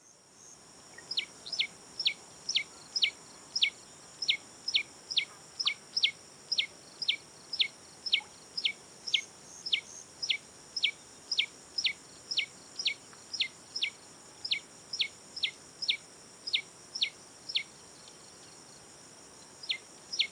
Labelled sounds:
Common Tailorbird (Orthotomus sutorius)
- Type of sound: song
- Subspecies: maculicollis
- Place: Donkoi, Vientiane Prefecture, Laos
- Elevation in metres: 160
- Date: 2024-03-04 07:30